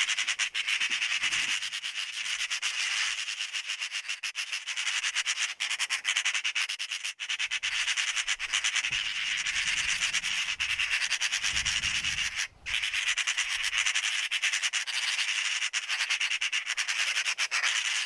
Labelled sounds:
Eurasian Magpie (Pica pica)
- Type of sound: call